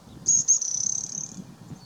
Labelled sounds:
Straneck's Tyrannulet (Serpophaga griseicapilla)
- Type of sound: song
- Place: Patagones, Buenos Aires, Argentina
- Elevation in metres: 10
- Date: 2017-10-18 10:00